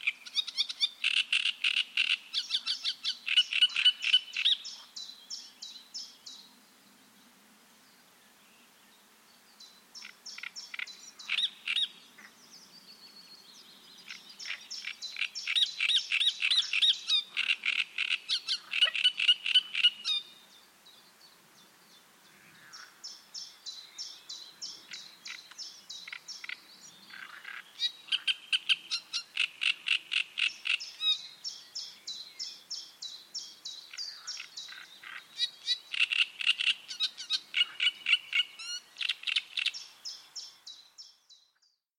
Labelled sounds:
Great Reed Warbler (Acrocephalus arundinaceus)
- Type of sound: song